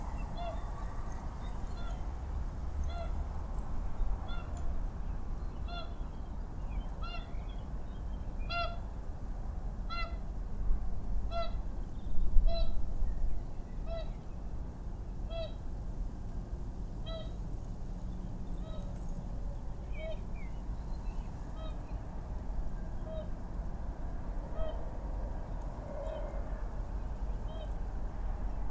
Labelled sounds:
Whooper Swan (Cygnus cygnus)
- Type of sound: nocturnal flight call
- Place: Jarrow, County Durham, Great Britain, United Kingdom
- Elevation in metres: 30
- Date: 2021-03-26 02:38